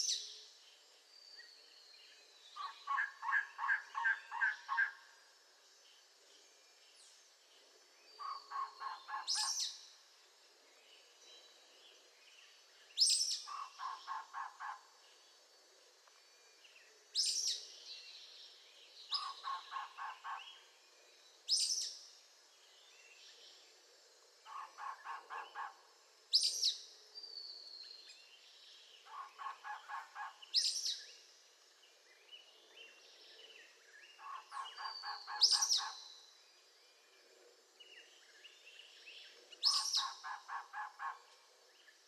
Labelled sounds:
Sulphur-bellied Flycatcher (Myiodynastes luteiventris)
- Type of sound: call